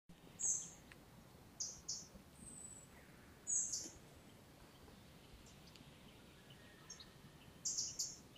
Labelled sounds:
Spotted Flycatcher (Muscicapa striata)
- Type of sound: alarm call, call
- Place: Oder-Spree (near Storkow (Mark)), Brandenburg, Germany
- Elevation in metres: 40
- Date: 2019-06-20 04:32